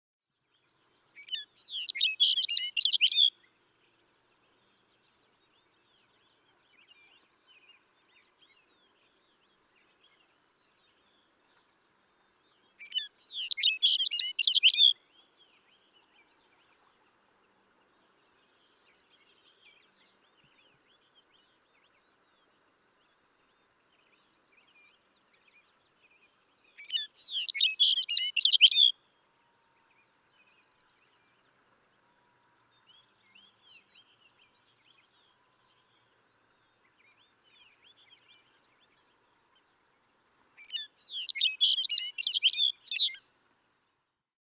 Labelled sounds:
Lapland Longspur (Calcarius lapponicus)
- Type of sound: song
- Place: Nome, Nome, Alaska, United States
- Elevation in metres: 10
- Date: 2016-06-01 05:30